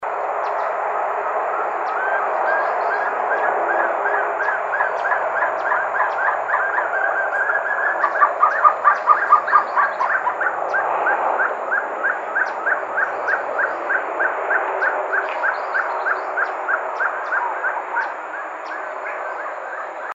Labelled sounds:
Two-banded Puffbird (Hypnelus bicinctus)
- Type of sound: song
- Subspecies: bicinctus
- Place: 20km south of Calabozo, Guárico, Venezuela
- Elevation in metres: 100
- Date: 2005-10-15 16:00
- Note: From at least three individuals. This race often split as Two-banded Puffbird